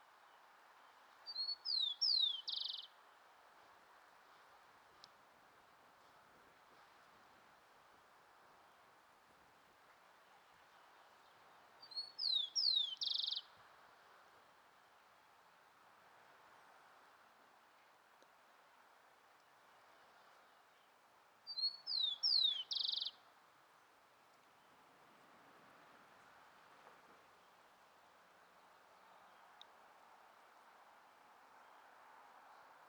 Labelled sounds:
Rufous-collared Sparrow (Zonotrichia capensis)